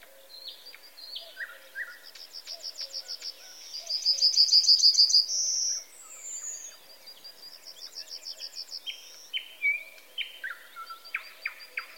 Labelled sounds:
Thrush Nightingale (Luscinia luscinia)
- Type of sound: song